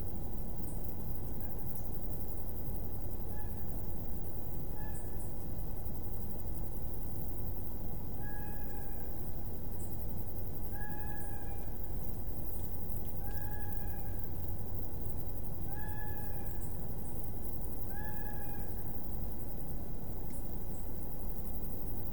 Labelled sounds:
Great Grebe (Podiceps major)
- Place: Estancilla, Valdivia, Chile
- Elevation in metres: 10
- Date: 2024-01-22 04:00